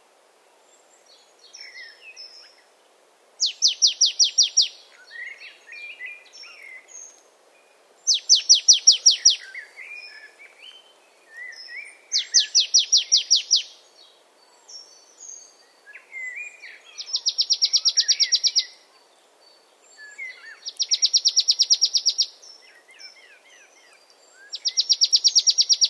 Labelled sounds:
Marsh Tit (Poecile palustris)
- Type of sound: song